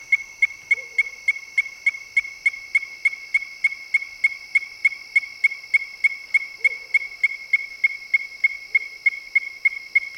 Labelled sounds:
Strecker's Chorus Frog (Pseudacris streckeri)
- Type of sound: advertisement call
- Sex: male
- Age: adult
- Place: McMahan, Caldwell County, Texas, United States
- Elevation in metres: 160
- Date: 2012-02-02 19:15